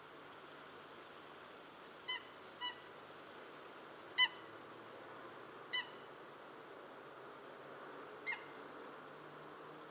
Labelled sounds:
Eurasian Coot (Fulica atra)
- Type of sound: nocturnal flight call
- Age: adult
- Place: Great Britain (near Kintore), Aberdeenshire, Scotland, United Kingdom
- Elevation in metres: 60
- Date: 2022-06-19 01:02
- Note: Part of overnight recording. High pass filter 500Hz 6db roll off. Tascam DR-40X recorder with parabolic microphone